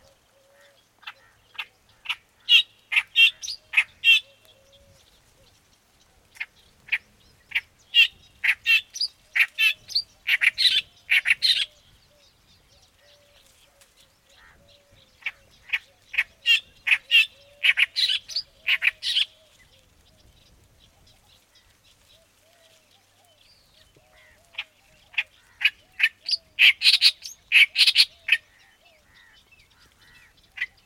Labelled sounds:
Clamorous Reed Warbler (Acrocephalus stentoreus)
- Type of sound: song